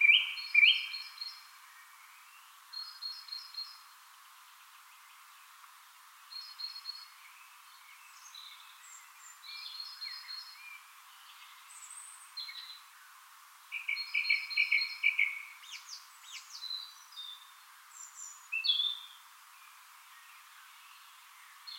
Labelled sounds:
Song Thrush (Turdus philomelos)
- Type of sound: song